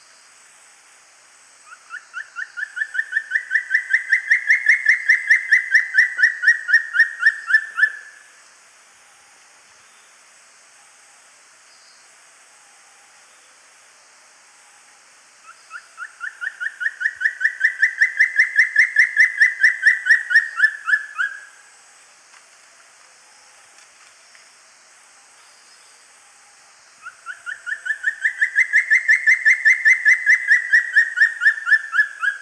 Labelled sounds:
Buff-throated Woodcreeper (Xiphorhynchus guttatus)
- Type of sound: song